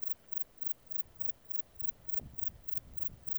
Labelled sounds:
Bog Bush-cricket (Metrioptera brachyptera)
- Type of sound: calling song
- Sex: male
- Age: adult
- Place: Rheden, Rheder en Worthrhederheide, Netherlands
- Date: 2016-08-07